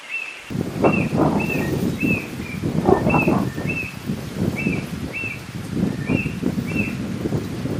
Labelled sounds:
Ornate Hawk-Eagle (Spizaetus ornatus)
- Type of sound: call, flight call
- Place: Santa Rita do Novo Destino, Goiás, Chácara Jayrson, Brazil
- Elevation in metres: 500
- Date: 2022-04-28 8:10